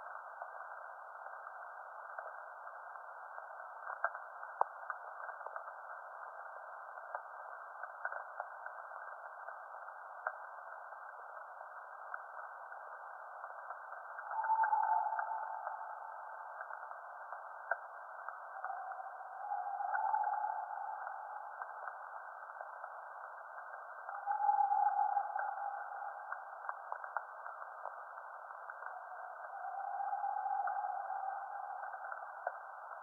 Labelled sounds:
Tawny Owl (Strix aluco)
- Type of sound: song